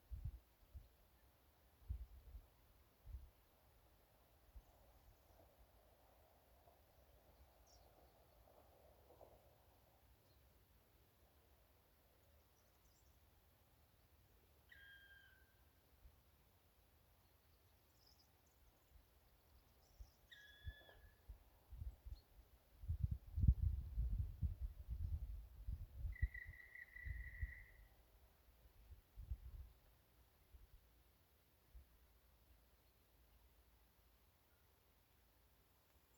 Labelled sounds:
Black Woodpecker (Dryocopus martius)